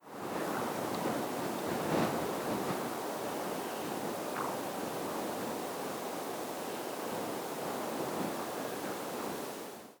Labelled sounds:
Black-bellied Sandgrouse (Pterocles orientalis)
- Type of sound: flight call
- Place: Shahrebabak, Kerman Province, Iran
- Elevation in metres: 1700
- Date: 2019-12-06 11:00